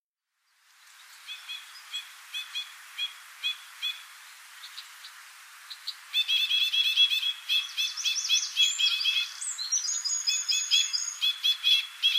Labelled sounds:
Two-barred Crossbill (Loxia leucoptera)
- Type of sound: call
- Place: Forest of Dean (near Cinderford), Gloucestershire, England, United Kingdom
- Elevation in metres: 160
- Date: 2014-02-26 14:00
- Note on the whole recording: Excited trumpet calls when two birds flew in and joined the feeding flock. (6+ birds altogether)